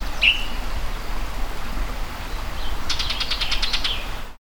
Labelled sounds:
Yellow-breasted Chat (Icteria virens)
- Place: Selah, Kittitas County, Washington, United States
- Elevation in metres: 600
- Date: 2021-06-08 12:00
- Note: No modification other than normalization. Habitat was near a small creak. Wasn't able to see the bird. weather was warm and dry